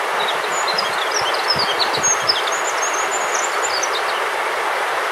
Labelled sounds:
Winter Wren (Troglodytes hiemalis)
- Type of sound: song
- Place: Florida Canyon, Santa Rita Mountains, Pima County, Arizona, United States
- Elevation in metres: 1400
- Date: 2015-03-13 09:00